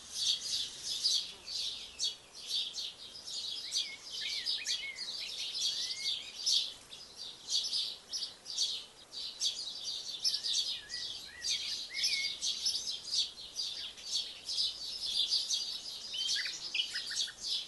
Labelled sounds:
House Sparrow (Passer domesticus)